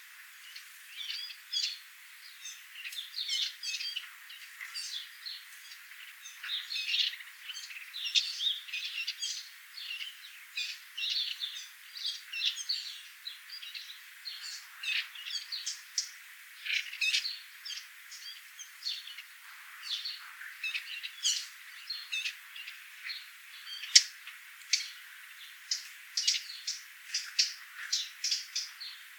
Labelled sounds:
Eurasian Blackcap (Sylvia atricapilla)